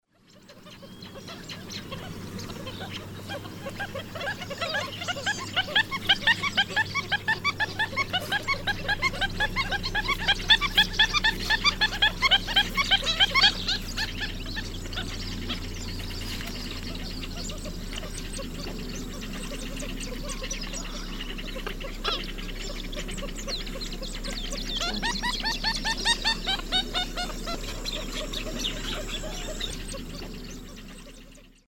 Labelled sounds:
Wattled Jacana (Jacana jacana)
- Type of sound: call
- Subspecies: scapularis
- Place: Manabí: La Segua marsh (Chone lakes), Ecuador
- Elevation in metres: 20